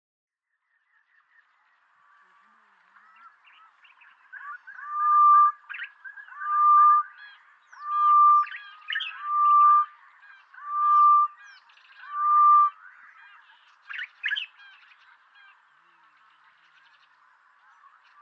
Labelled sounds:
Grey-headed Bushshrike (Malaconotus blanchoti)
- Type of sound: song
- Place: Negele - Yabello road, Ethiopia
- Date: 2015-12-14 16:30